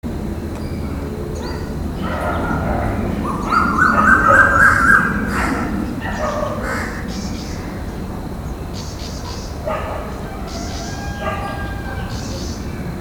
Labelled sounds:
Asian Koel (Eudynamys scolopaceus)
- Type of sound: song
- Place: Bardez (near Calangute), North Goa, Goa, India
- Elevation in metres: 10
- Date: 2013-12-09 05:30